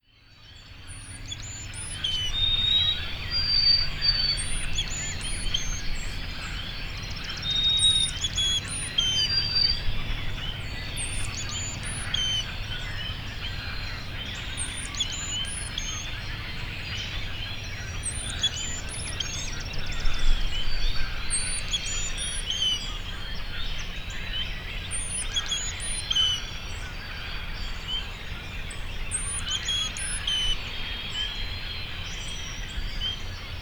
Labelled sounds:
Carolina Chickadee (Poecile carolinensis)
- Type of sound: call, song
- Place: New Jersey (near West Cape May), Cape May County, New Jersey, United States
- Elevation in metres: 0
- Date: 2017-04-14 06:06
- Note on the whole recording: This is a Carolina Chickadee with a vocal anomaly. The song and call patterns are normal, but the frequency is clearly off and may be a result of physical damage or developmental issue. The bird was singing from a reed bed (Phragmitis sp.) and some bare branches above the reed bed. I was without my binoculars and I did not physically see the bird, but I have no doubt of the ID